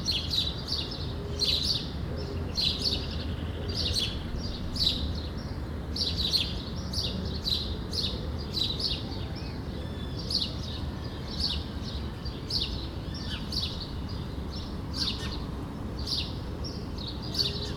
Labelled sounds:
House Sparrow (Passer domesticus)